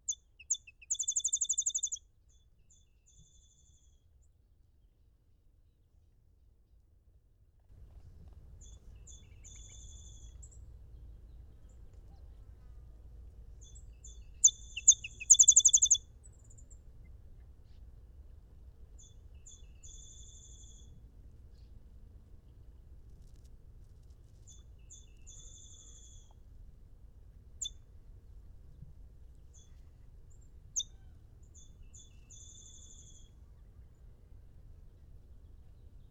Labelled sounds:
Rufous-winged Sparrow (Peucaea carpalis)
- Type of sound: song